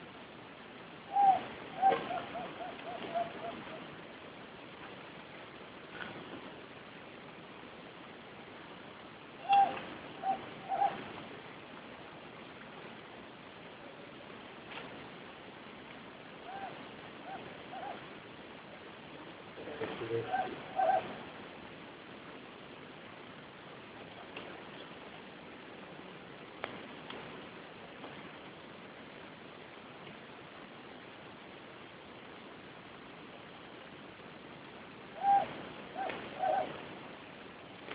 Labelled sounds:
Desert Owl (Strix hadorami)
- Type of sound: call
- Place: Qesm Marsa Alam, Red Sea Governorate, Egypt
- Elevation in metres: 360
- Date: 2017-05-11 20:00
- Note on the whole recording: Actually this is Desert tawny owl (Strix hadorami) which is not yet included in Xenocanto